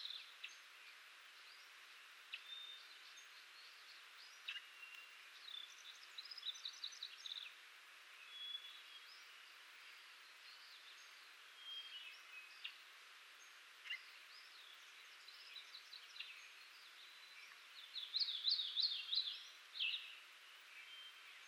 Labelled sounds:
Hepatic Tanager (Piranga hepatica)
- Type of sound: call